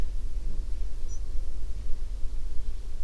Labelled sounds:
Spotted Flycatcher (Muscicapa striata)
- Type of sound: nocturnal flight call
- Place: Rosslare Harbour, Wexford, County Wexford, Ireland
- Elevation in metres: 20
- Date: 2022-05-15 02:30